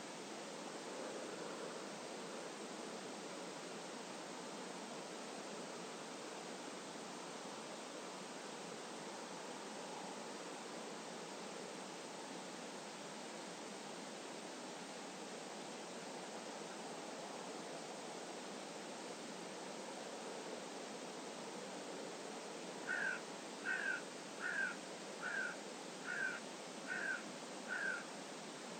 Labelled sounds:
Carrion Crow (Corvus corone)
- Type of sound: call